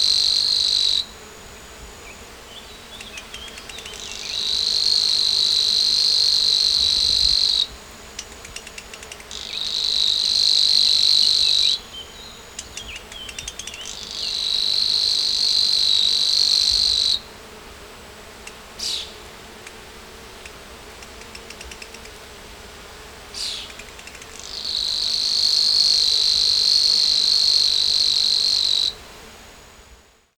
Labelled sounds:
Savi's Warbler (Locustella luscinioides)
- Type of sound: song